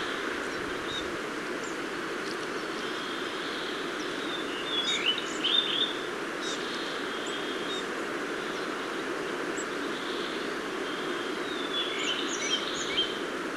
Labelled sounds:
Willow Tit (Poecile montanus)
- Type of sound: call